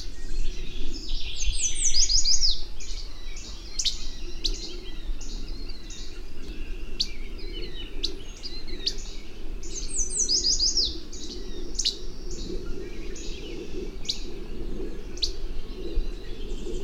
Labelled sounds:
Least Flycatcher (Empidonax minimus)
- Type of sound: call